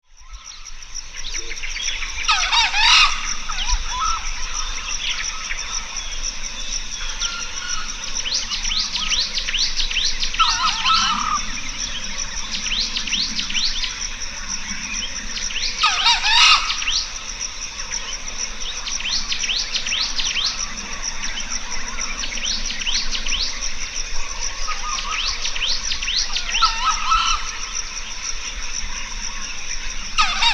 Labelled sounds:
Green Junglefowl (Gallus varius)
- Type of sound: song
- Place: Baluran National Park, Java, Indonesia
- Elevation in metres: 50